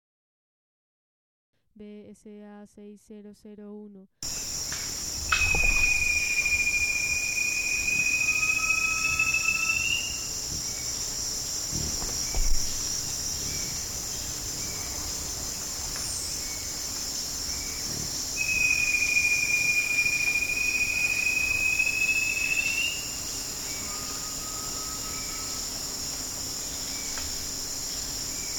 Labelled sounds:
Rufous-capped Antthrush (Formicarius colma)